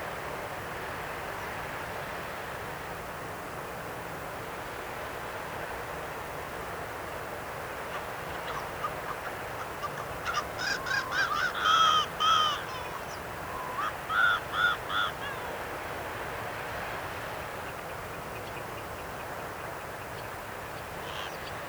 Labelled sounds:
Slender-billed Gull (Chroicocephalus genei)